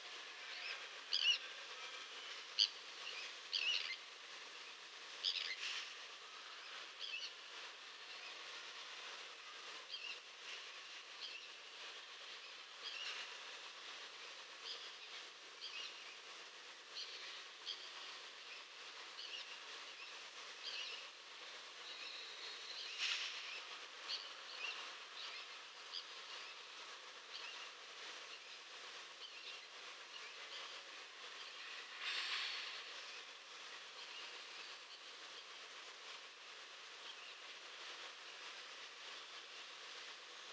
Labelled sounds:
Sandwich Tern (Thalasseus sandvicensis)